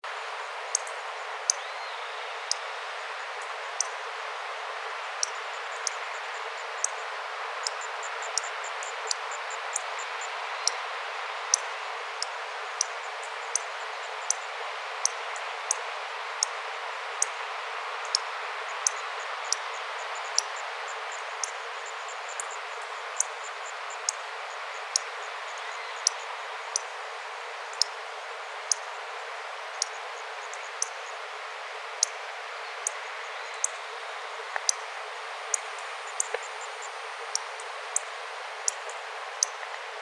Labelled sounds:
Wedge-tailed Grass Finch (Emberizoides herbicola)
- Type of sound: call
- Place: Santana do Riacho, Minas Gerais, Brazil
- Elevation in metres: 800
- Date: 2013-12-21 10:30